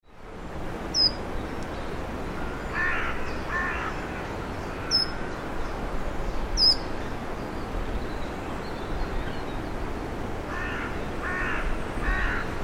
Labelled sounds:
Coal Tit (Periparus ater)
- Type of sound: call
- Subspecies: vieirae
- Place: Sisalde, Ames, A Coruña, Galicia, Spain
- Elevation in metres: 30
- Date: 2022-01-03 13:00
- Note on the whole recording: Foraging on the willow twigs. HPF 200 Hz